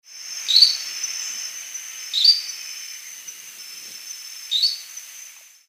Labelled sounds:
Yellow-olive Flatbill (Tolmomyias sulphurescens)
- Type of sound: song
- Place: Retiro Sapucai, Caaguazu, Paraguay
- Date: 2002-11-19